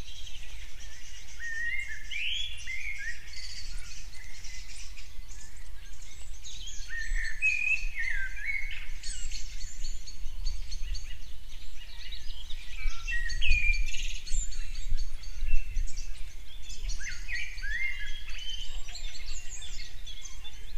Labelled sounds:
Common Blackbird (Turdus merula)
- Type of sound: song